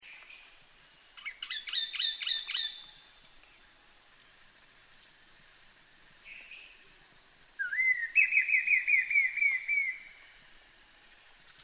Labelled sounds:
Lawrence's Thrush (Turdus lawrencii)
- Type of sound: song
- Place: Yasuní Research Station, Parque Nacional Yasuní, Orellana, Ecuador
- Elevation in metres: 220
- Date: 2011-01-07 17:50
- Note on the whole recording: natural vocalization; song in the evening from a bird perched near the top of a tree in tall primary terra firme forest. Many thanks for the assistance of Dan Lane and Tayler Brooks in identifying the species mimicked! 0:01.5 Red-stained Woodpecker (?), 0:07.1 Eastern Sirystes, 0:17.6 Pygmy Antwren/Slender-footed Tyrannulet (?), 0:22 Olive-backed Foliage-gleaner (call?), 0:24.5 Gray Antwren (call), 0:28.8 White-shouldered Antbird, 0:36 Black-faced Antbird (call)/Black-faced Antthrush (song), 0:45.7 Yellow-crowned Tyrannulet, 0:46.8 Purplish Jacamar, 0:58 Scale-breasted Woodpecker, 1:03.8 Paradise Jacamar (call), 1:08.8 Black-faced Antbird (call)/Rufous-tailed Antwren (? rattle), 1:14.7 Cinereous Antshrike ('flock gathering call'), 1:22.7 White-neckd Puffbird (fragment from extended song), 1:24.9 Piaya cuckoo sp., 1:29.5 Pygmy Antwren/?, 1:36.9 Oropendola sp. (call)?, 1:38.9 Pink-throated Becard, 1:43 Buff-throated Woodcreeper (call)/White-fronted Nunbird, 1:51.5 Black Antbird (?)/?, 2:00 Boat-billed Flycatcher, 2:01.4 White-shouldered Antbird, 2:03.7 Gray Elaenia, 2:11 Peruvian Warbling-Antbird (call), 2:16.5 Yellow-billed Jacamar (first part of song)/Moustached Antwren (second part of song)/Thrush-like Schiffornis, 2:24.5 Plain-winged (or Mouse-colored) Antshrike, 2:30.8 Bright-rumped Attila (? call), 2:32.6 Eastern Sirystes, 2:41.2 Lineated Woodcreeper/Crowned Slaty-Flycatcher (?), 2:47.8 White-shouldered Antbird (one note from song?), 2:54.2 Dusky-capped Flycatcher, 3:18 Yellow-billed Nunbird, 3:29 Lineated Woodpecker, 3:33.9 Many-banded Aracari, 3:38.6 White-necked Puffbird (fragment from extended song), 3:40.7 Pied Puffbird, 3:48.4 Black-faced Antbird (call)/Black-faced Antthrush (song), 3:57 Chestnut-winged Hookbill, 3:59 Tamarin sp./(?), 4:04.8 Buff-throated Woodcreeper (call), 4:10.7 Yellow-throated Flycatcher, 4:16.5 Eastern Sirystes, 4:25.9 antwren sp. (call), 4:31.6 Tawny-crowned Greenlet (call), 4:38.8 Eastern Sirystes, 4:48.4 Bright-rumped Attila, 4:58.2 Black Antbird (?)/?, 5:02 Spot-backed Antbird (fast type), 5:10.8 Scale-breasted Woodpecker, 5:16.1 Slender-footed Tyrannulet (?), 5:18 Pygmy Antwren/(?), 5:23.1 (?)/Dugand's Antwren (call)/(?), 5:30.7 Mouse-colored Antshrike, 5:32.9 White-breasted Wood-Wren (?), 5:38.4 Black-fronted Nunbird (call), 5:39.4 Zimmer's Flatbill (call), 5:43 Black-fronted Nunbird, 5:46 (?)/(?), 5:50.6 Black Hawk-Eagle, 5:55.8 Many-banded Aracari, 5:59.1 (?), 6:07.1 Gray-breasted Martin (?)/Strong-billed Woodcreeper